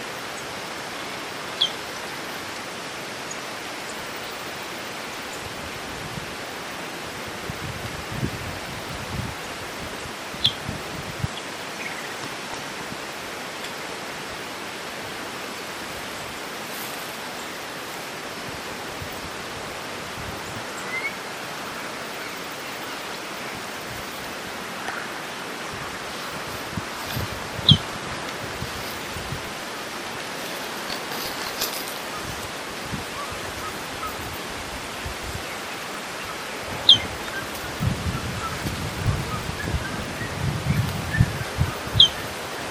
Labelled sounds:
White Monjita (Xolmis irupero)
- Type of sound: song
- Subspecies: irupero
- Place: Miranda, Mato Grosso do Sul, Brazil
- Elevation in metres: 130
- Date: 2019-03-04 13:42